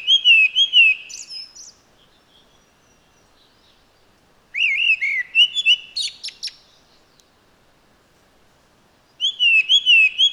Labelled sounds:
Grey-winged Blackbird (Turdus boulboul)
- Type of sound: song